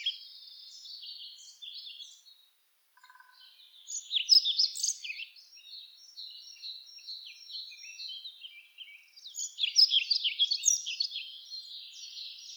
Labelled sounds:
European Pied Flycatcher (Ficedula hypoleuca)
- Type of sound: song